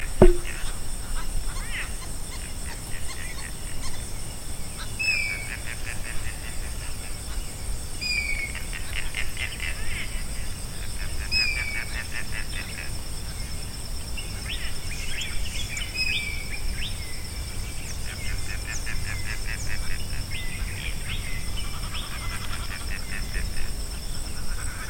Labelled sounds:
Blue-bellied Roller (Coracias cyanogaster)
- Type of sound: flight call, song
- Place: Station scientifique de Lamto, Ivory Coast
- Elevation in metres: 80
- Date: 2014-11-08 09:00
- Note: A small flock of rollers, with some birds calling during a gliding flight, head upwards. High-pitched calls is an African Grey Hornbill